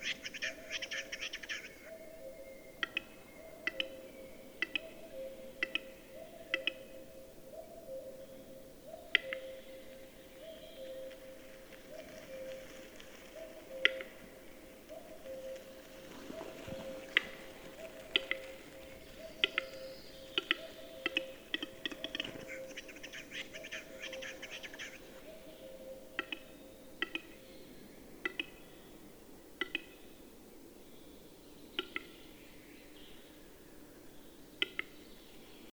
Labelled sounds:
Western Capercaillie (Tetrao urogallus)
- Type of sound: song